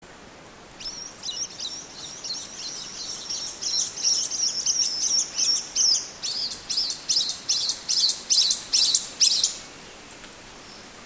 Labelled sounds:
White-collared Swift (Streptoprocne zonaris)
- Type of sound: flight call
- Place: R. N. La Planada, Narino, Colombia
- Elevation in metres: 1700
- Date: 2016-08-21 16:00